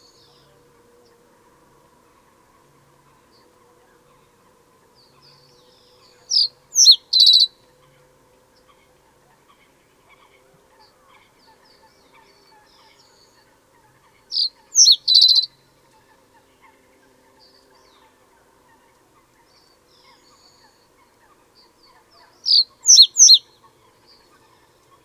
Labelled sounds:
Common Reed Bunting (Emberiza schoeniclus)
- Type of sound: song